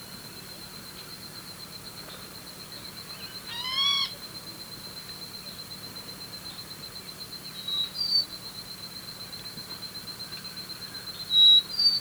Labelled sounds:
Slaty-backed Nightingale-Thrush (Catharus fuscater)